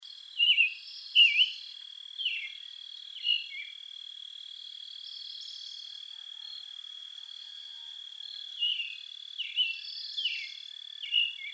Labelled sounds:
Summer Tanager (Piranga rubra)
- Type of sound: song
- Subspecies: cooperi
- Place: Las Cabras, Álamos, Sonora, Mexico
- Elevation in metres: 300
- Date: 2018-07-21 04:57
- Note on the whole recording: song at dawn; not seen; interval shortened at 2:53